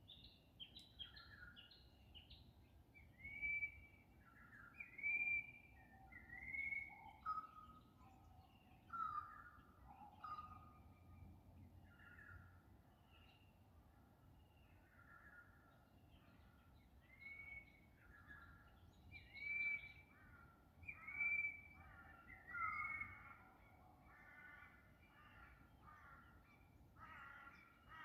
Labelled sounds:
Fan-tailed Cuckoo (Cacomantis flabelliformis)